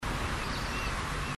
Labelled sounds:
Ancient Murrelet (Synthliboramphus antiquus)
- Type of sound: call
- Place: Beechey Head, East Sooke Park, Juan de Fuca Strait, Canada
- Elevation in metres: 20
- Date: 2011-10-29 11:30
- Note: Absolutely horrible recording of a distant bird on the water; at least gives a very vague sense of what their high jumbled/trilled calls sound like